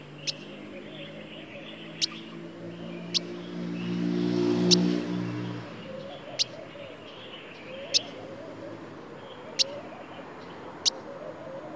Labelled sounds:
Red-billed Firefinch (Lagonosticta senegala)
- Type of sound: call
- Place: Banfora, Comoe, Cascades, Burkina Faso
- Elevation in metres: 300
- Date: 2012-11-30 08:00